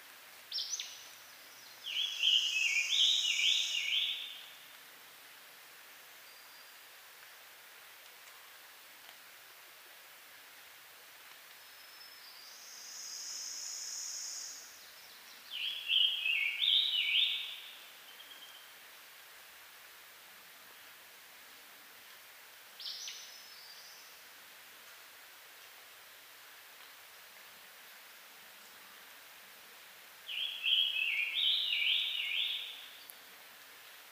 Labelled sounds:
Scarlet Tanager (Piranga olivacea)